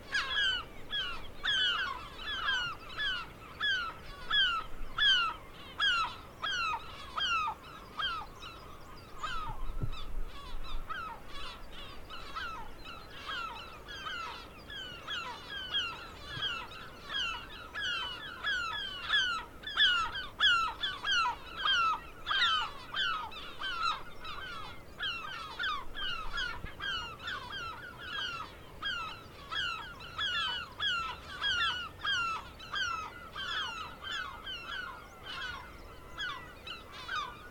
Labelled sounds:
European Herring Gull (Larus argentatus)